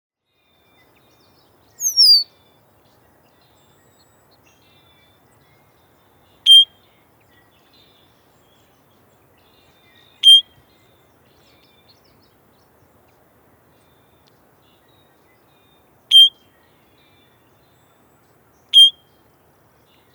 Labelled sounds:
Red-winged Blackbird (Agelaius phoeniceus)
- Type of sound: call, song
- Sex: male
- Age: adult
- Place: Tijuana Slough NWR, trail from south end of 5th street, Imperial Beach, California, United States
- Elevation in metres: 0
- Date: 2021-04-03 06:27
- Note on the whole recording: an adult male on fence near breeding colony